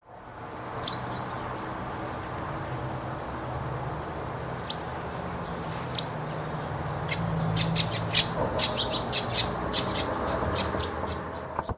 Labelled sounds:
Eurasian Tree Sparrow (Passer montanus)
- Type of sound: call, flight call
- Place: Villa Mattoni, TE, Italy
- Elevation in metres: 260
- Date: 2021-10-22 07:30
- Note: Calling from a rooftop, the second part of the recording is flight call